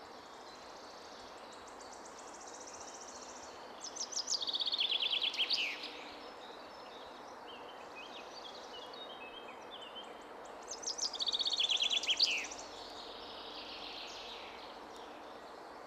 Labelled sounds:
Common Chaffinch (Fringilla coelebs)